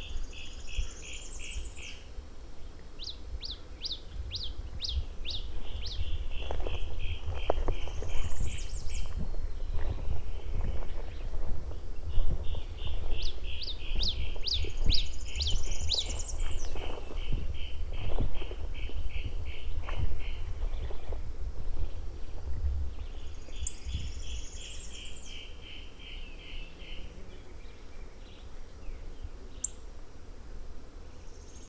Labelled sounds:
Black-billed Scythebill (Campylorhamphus falcularius)
- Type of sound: song